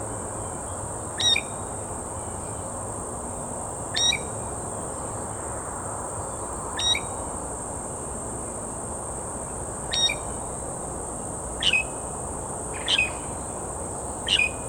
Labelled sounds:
Loggerhead Shrike (Lanius ludovicianus)
- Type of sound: song